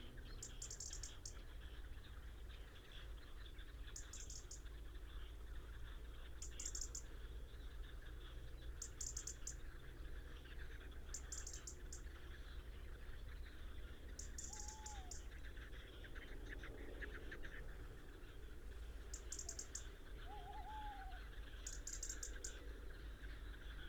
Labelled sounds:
Red-legged Partridge (Alectoris rufa)